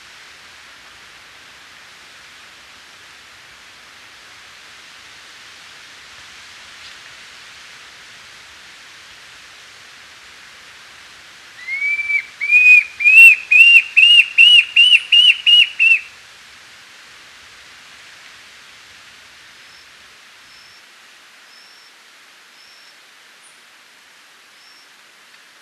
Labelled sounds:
Tufted Antshrike (Mackenziaena severa)
- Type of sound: song